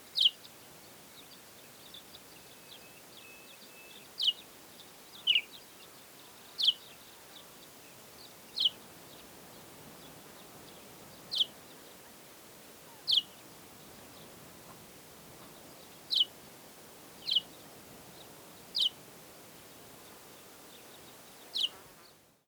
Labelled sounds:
Desert Sparrow (Passer simplex)
- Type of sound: song